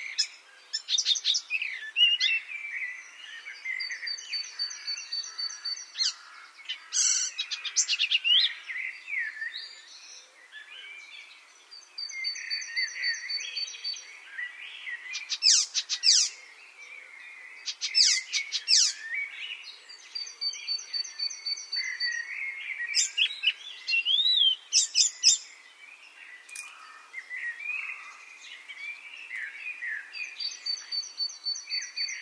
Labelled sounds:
Icterine Warbler (Hippolais icterina)
- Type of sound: song